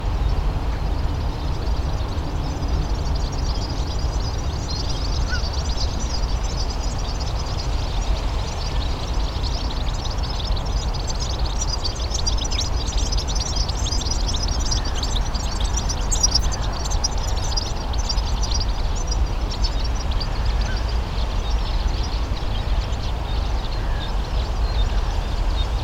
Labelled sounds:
European Goldfinch (Carduelis carduelis)
- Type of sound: flight call
- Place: Bonchurch Down (near Ventnor), Isle of Wight, England, United Kingdom
- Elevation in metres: 160
- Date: 2023-10-15 08:55